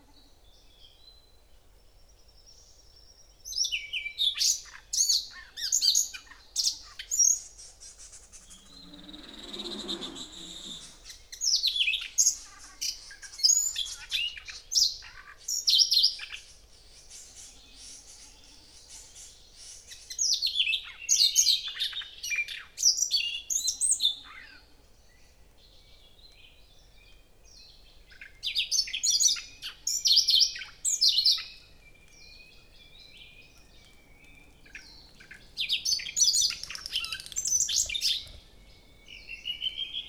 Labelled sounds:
Siberian Rubythroat (Calliope calliope)
- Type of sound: song